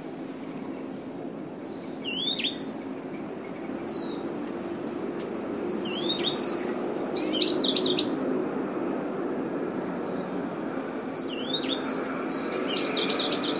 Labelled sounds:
Siberian Rubythroat (Calliope calliope)
- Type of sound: song